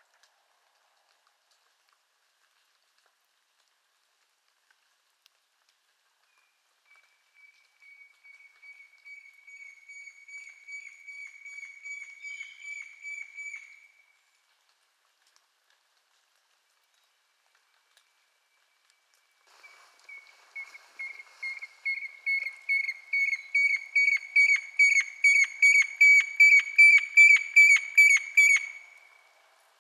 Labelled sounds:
Eared Quetzal (Euptilotis neoxenus)
- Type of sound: song